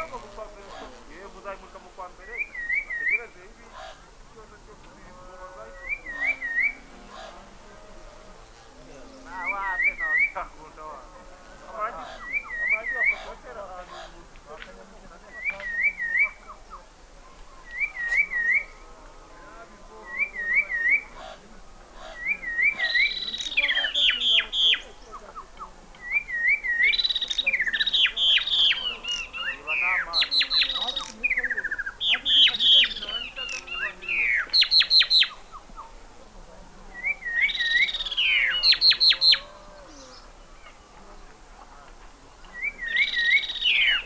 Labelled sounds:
Grey-capped Warbler (Eminia lepida)
- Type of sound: duet, song
- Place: Burera, North, Rwanda
- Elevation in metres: 2000
- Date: 2013-11-09 14:26
- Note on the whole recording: With humans discussing work in the background